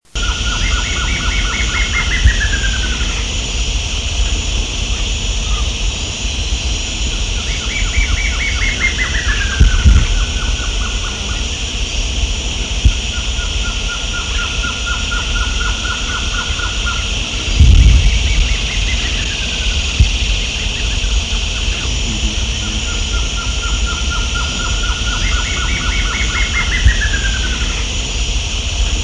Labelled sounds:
Plain Antvireo (Dysithamnus mentalis)
- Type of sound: call, song
- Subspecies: emiliae
- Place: Cachoeira Véu de Noiva, Chapada dos Guimarães, Mato Grosso, Brazil
- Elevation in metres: 500
- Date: 1996-11-10 09:00